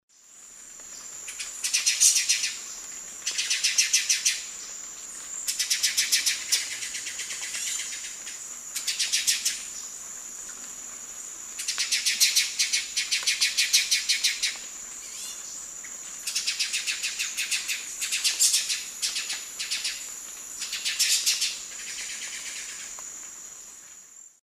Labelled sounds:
Ochre-breasted Tanager (Chlorothraupis stolzmanni)
- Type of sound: call
- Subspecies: dugandi
- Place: Esmeraldas: Charco Vicente, Río San Miguel, Cotacachi-Cayapas Ecological Reserve, Ecuador
- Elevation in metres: 450
- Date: 2001-05-21